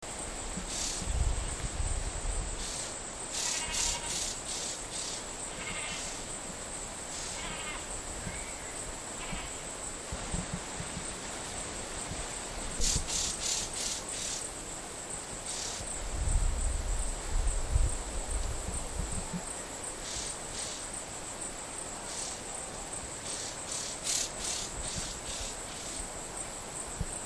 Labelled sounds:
Pale Flycatcher (Melaenornis pallidus)
- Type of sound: scold
- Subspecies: subalaris
- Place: Msambweni, Kenya
- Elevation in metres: 10
- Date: 2011-02-02 16:00